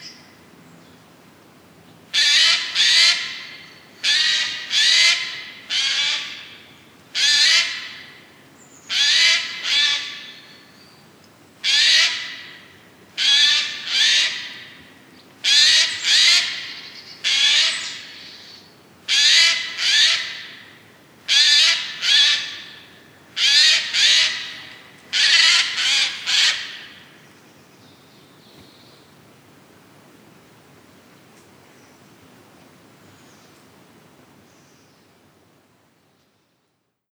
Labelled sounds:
Eurasian Jay (Garrulus glandarius)
- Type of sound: alarm call